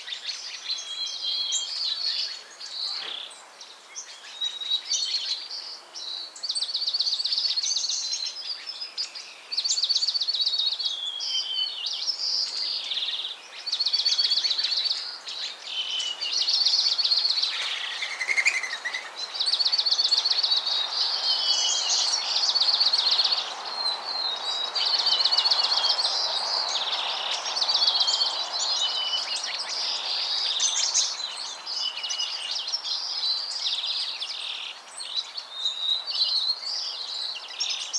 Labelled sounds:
White-crowned Sparrow (Zonotrichia leucophrys)
- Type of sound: song